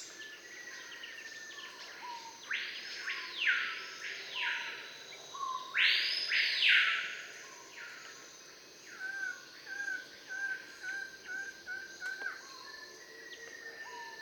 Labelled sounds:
Plain-winged Antshrike (Thamnophilus schistaceus)
- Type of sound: song